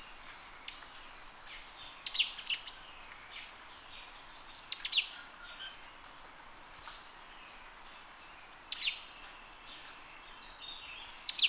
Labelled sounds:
Lemon-rumped Tanager (Ramphocelus icteronotus)
- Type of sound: song
- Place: Vía a las Cascadas, Mindo, Pichincha, Ecuador
- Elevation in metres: 1300
- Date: 2023-11-18 06:16